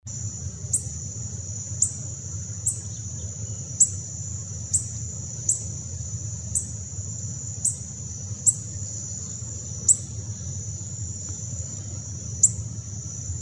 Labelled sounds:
Bananaquit (Coereba flaveola)
- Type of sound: call
- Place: Ilha Barnabé, Santos, São Paulo State, Brazil
- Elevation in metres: 10
- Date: 2019-04-07 08:30